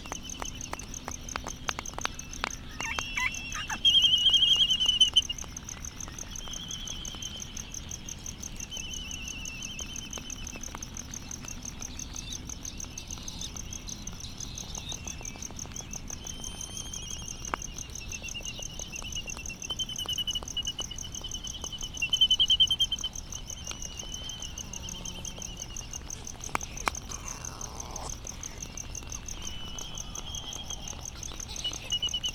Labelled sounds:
Laysan Albatross (Phoebastria immutabilis)